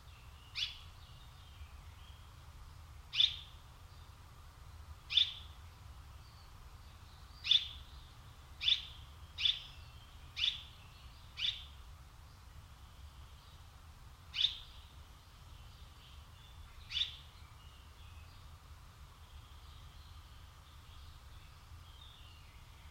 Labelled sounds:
Red-rumped Swallow (Cecropis daurica)